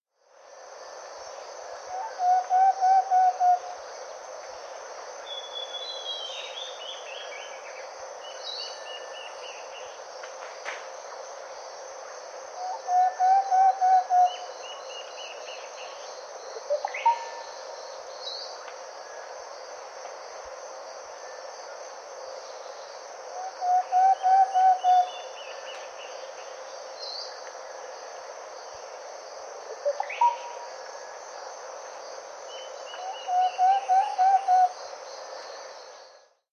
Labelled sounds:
Thrush-like Antpitta (Myrmothera campanisona)
- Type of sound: song
- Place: Manu Amazonia Lodge, Cuzco, Peru
- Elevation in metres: 200
- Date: 2009-07-21 07:00
- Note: ID certainty 100%. (Archiv. tape 542 side A track 35 seq. A)